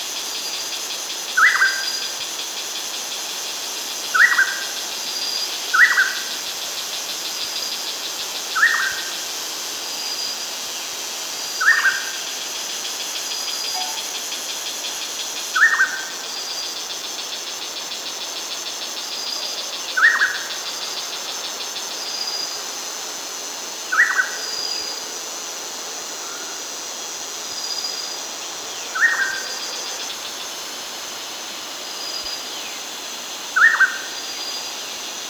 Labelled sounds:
Black-necklaced Scimitar Babbler (Erythrogenys erythrocnemis)
- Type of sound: song
- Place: 溪頭自然教育園區賞鳥步道, Nantou County, Taiwan
- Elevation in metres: 1200
- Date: 1984-07-10 09:00
- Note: One bird in undergrowth of broadleaf forest